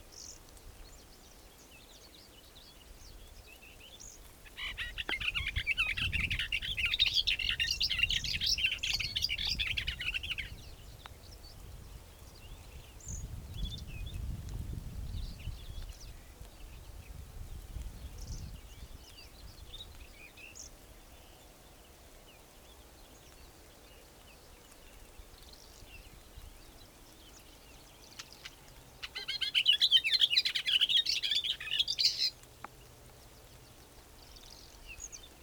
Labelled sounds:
Booted Warbler (Iduna caligata)
- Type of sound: song